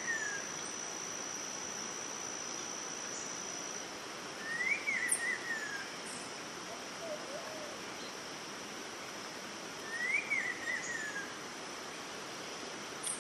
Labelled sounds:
Slate-colored Grosbeak (Saltator grossus)
- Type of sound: song